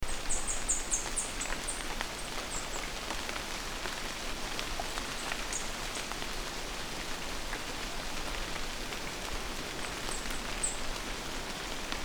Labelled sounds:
Spectacled Tetraka (Xanthomixis zosterops)
- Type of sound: call
- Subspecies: fulvescens
- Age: adult
- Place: Amber Mountain National Park, Madagascar
- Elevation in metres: 1100
- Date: 2020-10-22 05:50
- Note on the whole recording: Closer and louder starting at 0:40